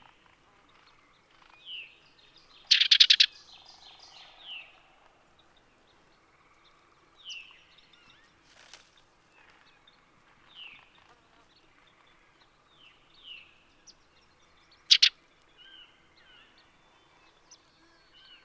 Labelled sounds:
Sedge Wren (Cistothorus stellaris)
- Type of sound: call